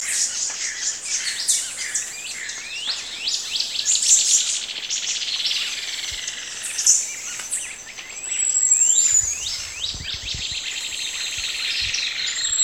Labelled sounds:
Cinereous Antshrike (Thamnomanes caesius)
- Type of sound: song
- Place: Lower Rio Caura area, Bolivar, Venezuela
- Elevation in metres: 50
- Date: 1993-10-30
- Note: ID certainty 100%. (Archiv. tape 5 side A track 31 seq. A)